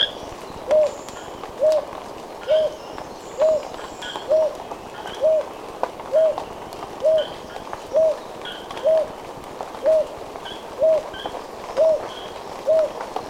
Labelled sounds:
Bronze Ground Dove (Pampusana beccarii)
- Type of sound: song